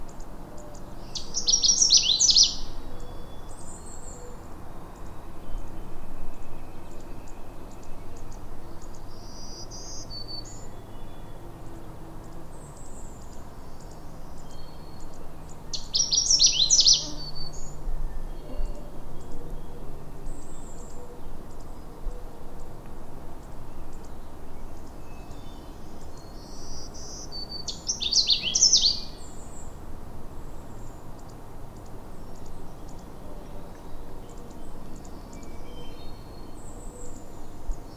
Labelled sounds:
Canada Warbler (Cardellina canadensis)
- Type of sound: song
- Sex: male
- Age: adult
- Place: Halifax (near Cole Harbour), Halifax Regional Municipality, Nova Scotia, Canada
- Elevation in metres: 20
- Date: 2021-06-24 07:26
- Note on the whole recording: Recording amplified for peaks at -3 dB, but no other modifications. Recorded in an area of mature forest, being approx. 60% deciduous trees and shrubs and approx. 40% evergreen trees. The groundcover was boggy with moisture loving plants and mosses and the forest was quick thick. The bird was foraging actively through the midstory, approx. 5 - 8 m above the ground and approx. 15 - 20 m from the mic. The bird would periodically stop moving while foraging to perch and sing. The bird was an adult male with strong and bright markings. Weather: Mostly clear (approx. 75 % clear); approx. 11 C; almost no air movement